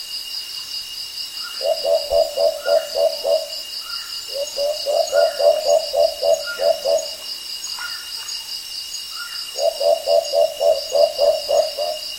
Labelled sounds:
Alor Boobook (Ninox plesseni)
- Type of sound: song